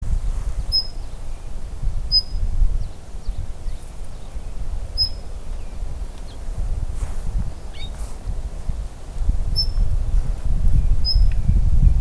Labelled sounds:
Daurian Redstart (Phoenicurus auroreus)
- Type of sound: call
- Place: Chernigovskiy rayon, Primorskiy kray, Russian Federation
- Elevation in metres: 180
- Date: 2015-05-02 09:00